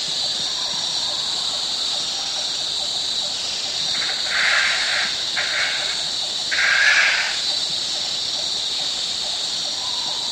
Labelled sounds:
Black Hornbill (Anthracoceros malayanus)
- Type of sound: call